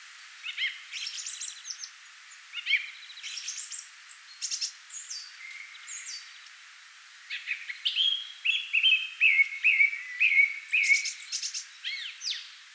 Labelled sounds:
Song Thrush (Turdus philomelos)
- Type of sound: song